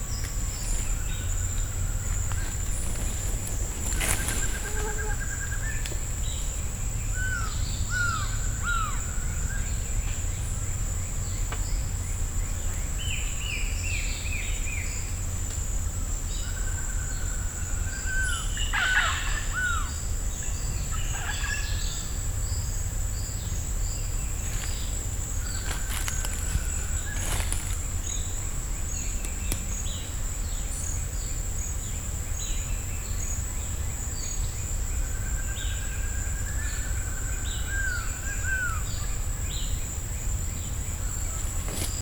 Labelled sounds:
Black-throated Trogon (Trogon rufus)
- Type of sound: song